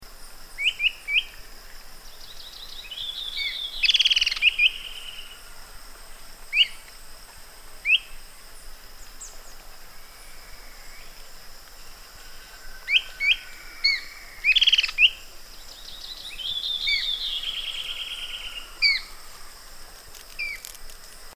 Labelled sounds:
Slender-footed Tyrannulet (Zimmerius gracilipes)
- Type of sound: call
- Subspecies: gracilipes
- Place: Mitu, Vaupes, Colombia
- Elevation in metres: 190
- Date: 2011-06-09 09:20